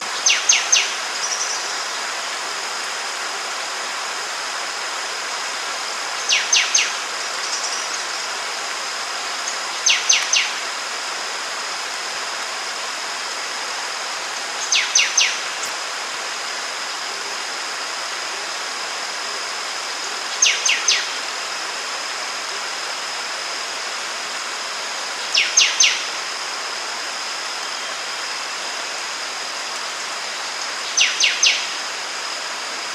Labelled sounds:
Sooty Thicket Fantail (Rhipidura threnothorax)
- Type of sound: song
- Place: Papua New Guinea Ok Ma road, Tabubil, Western Province, Papua New Guinea
- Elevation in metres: 700
- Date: 2008-08-23 16:26